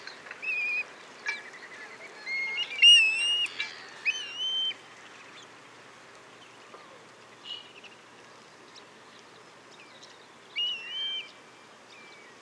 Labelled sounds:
Grey Plover (Pluvialis squatarola)
- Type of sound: flight call
- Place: Lège-Cap-Ferret, Gironde, Nouvelle-Aquitaine, France
- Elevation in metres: 10
- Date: 2019-10-21 09:00